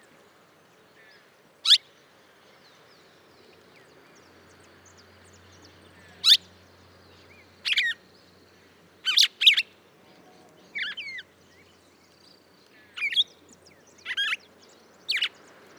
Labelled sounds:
Red-crested Cardinal (Paroaria coronata)
- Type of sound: song
- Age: adult
- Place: Barra do Quaraí, Rio Grande do Sul, Brazil
- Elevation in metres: 50
- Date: 2022-12-11 07:00